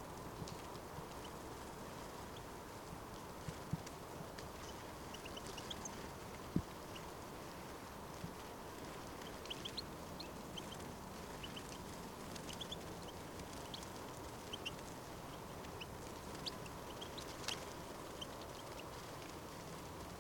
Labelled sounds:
European Goldfinch (Carduelis carduelis)
- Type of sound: call